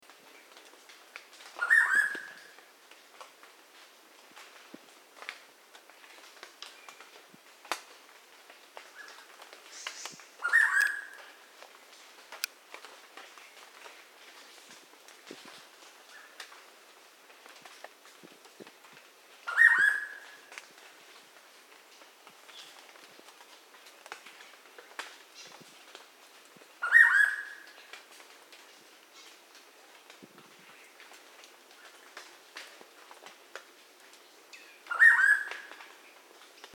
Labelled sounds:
Bar-bellied Pitta (Hydrornis elliotii)
- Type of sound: song?
- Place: Cuc Phuong NP, Vietnam
- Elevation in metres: 500
- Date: 2010-02-19 14:42
- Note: What a ird and the only pitta, stunning blue belly! Elavation is guesstimation